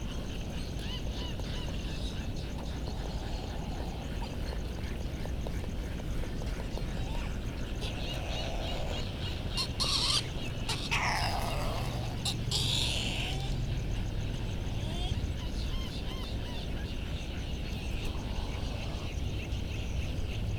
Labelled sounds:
Bonin Petrel (Pterodroma hypoleuca)